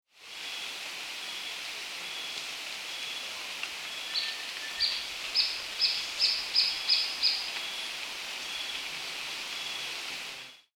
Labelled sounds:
Uniform Treehunter (Thripadectes ignobilis)
- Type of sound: song
- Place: RNA Las Tangaras near Carmen del Atrato, Antioquia, Colombia
- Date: 2011-02-09 09:00